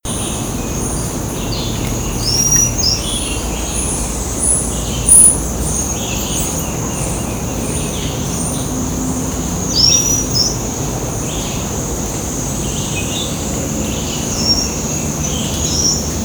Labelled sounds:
Buff-throated Purpletuft (Iodopleura pipra)
- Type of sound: song
- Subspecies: leucopygia
- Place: RVS Mata do Buraquinho, João Pessoa, Paraíba, Brazil
- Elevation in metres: 30
- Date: 2018-01-28 05:41
- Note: The bird vocalized in the canopy of a tree emerging about 12 meters from the ground